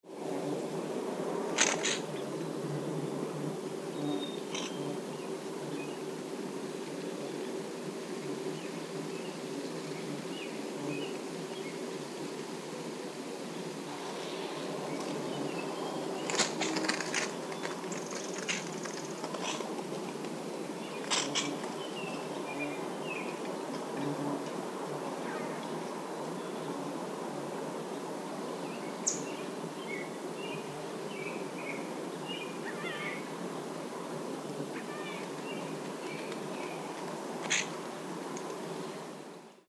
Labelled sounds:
Baltimore Oriole (Icterus galbula)
- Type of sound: call
- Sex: male
- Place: George Montgomery Sanctuary, Brome-Missisquoi, Québec, Canada
- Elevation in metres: 70
- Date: 2017-05-27 17:37
- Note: Individual featured in XC390598 chasing a Cyanocitta cristata. Habitat: mature deciduous forest